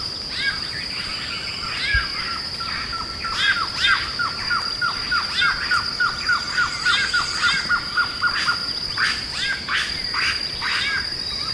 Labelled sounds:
Surucua Trogon (Trogon surrucura)
- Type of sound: song
- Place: PP Urugua-i, Misiones, Argentina
- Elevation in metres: 320
- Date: 2018-12-01 09:00